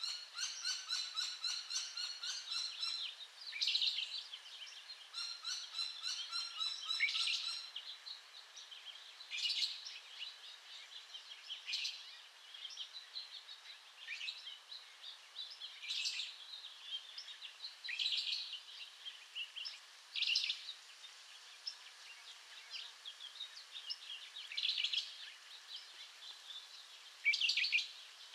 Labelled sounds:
Crissal Thrasher (Toxostoma crissale)
- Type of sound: call
- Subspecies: crissale
- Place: San Bernardino National Wildlife Refuge, Cochise County, Arizona, United States
- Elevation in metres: 1100
- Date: 2020-08-21 13:24